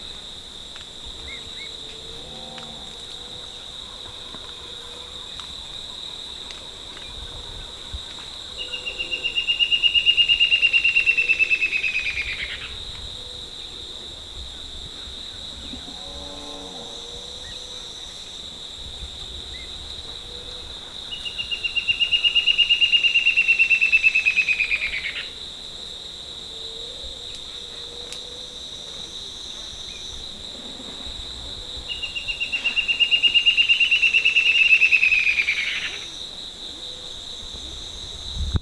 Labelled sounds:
White-browed Antbird (Myrmoborus leucophrys)
- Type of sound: song